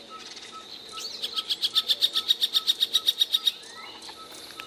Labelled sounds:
Little Woodpecker (Veniliornis passerinus)
- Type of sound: song
- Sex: male
- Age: adult
- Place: Caturaí-Goiás Rio dos peixes, Brazil
- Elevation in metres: 700
- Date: 2023-05-07 7:31
- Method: in the hand